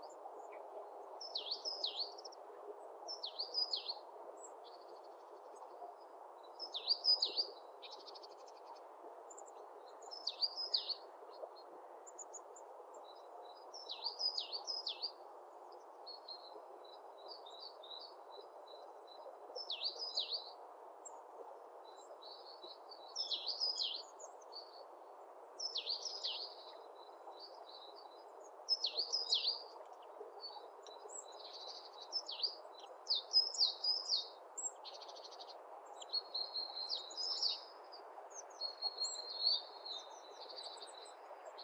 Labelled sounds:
Coal Tit (Periparus ater)
- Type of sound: song